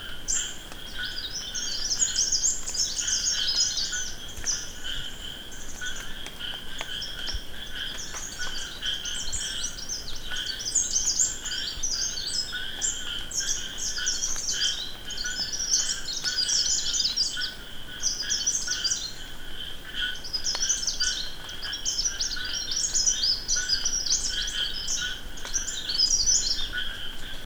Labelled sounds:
Island Leaf Warbler (Phylloscopus poliocephalus)
- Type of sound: song